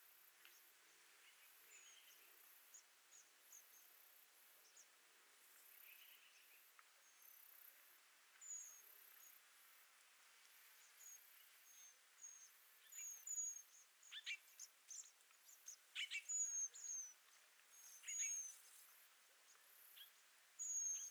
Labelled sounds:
White-browed Tit-warbler (Leptopoecile sophiae)